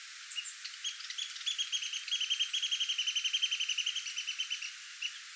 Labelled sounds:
Des Murs's Wiretail (Sylviorthorhynchus desmurii)
- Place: Parque Oncol, Los Ríos, Chile
- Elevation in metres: 130
- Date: 2017-01-16 12:00